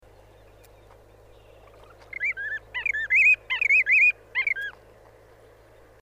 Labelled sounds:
Willet (Tringa semipalmata)
- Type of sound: song
- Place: Delmarva Peninsula (near Chincoteague), Accomack County, Virginia, United States
- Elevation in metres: 0
- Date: 2021-05-07 08:00